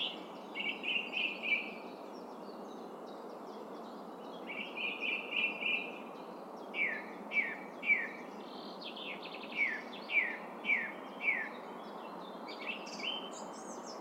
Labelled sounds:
Song Thrush (Turdus philomelos)
- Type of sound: song